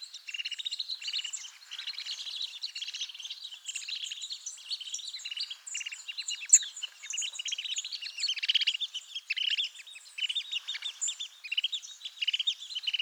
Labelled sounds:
Pygmy Nuthatch (Sitta pygmaea)
- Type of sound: call